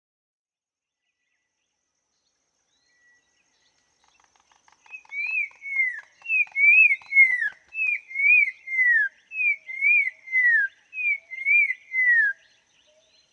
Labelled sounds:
Black-crowned Tchagra (Tchagra senegalus)
- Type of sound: song
- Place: Kafue National Park, Zambia
- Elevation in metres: 1100
- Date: 2023-08-27 07:30